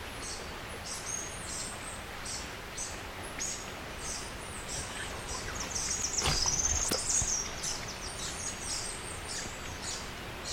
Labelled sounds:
Three-striped Warbler (Basileuterus tristriatus)